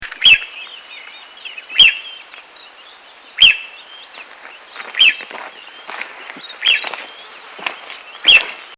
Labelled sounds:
Miombo Wren-Warbler (Calamonastes undosus)
- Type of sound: call
- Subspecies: undosus
- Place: Akagera National Park, Rwanda
- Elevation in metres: 1566
- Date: 2010-11-21 07:34